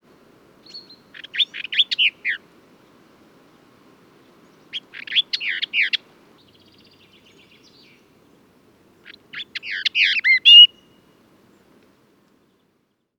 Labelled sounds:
Western Orphean Warbler (Curruca hortensis)
- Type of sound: song
- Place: PN de Monfrague, Extremadura, Spain
- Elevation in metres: 280
- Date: 2013-04-06 15:30